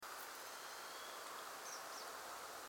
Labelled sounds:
Tree Pipit (Anthus trivialis)
- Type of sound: nocturnal flight call
- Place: Herbignac, Loire-Atlantique, Pays de la Loire, France
- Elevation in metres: 0
- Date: 2020-08-18 01:00